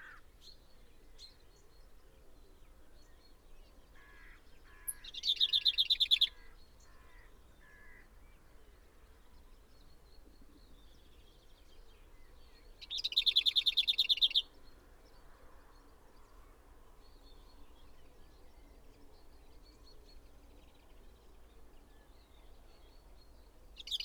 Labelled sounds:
Lesser Whitethroat (Curruca curruca)
- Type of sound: song